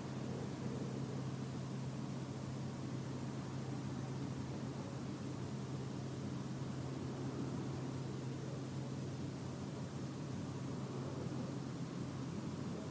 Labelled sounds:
Tawny Owl (Strix aluco)
- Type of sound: call